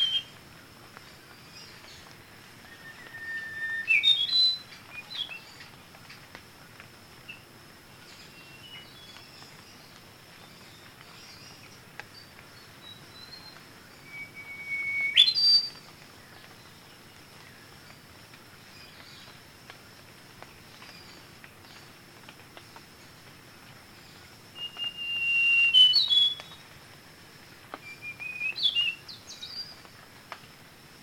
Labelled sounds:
Shade Bush Warbler (Horornis parens)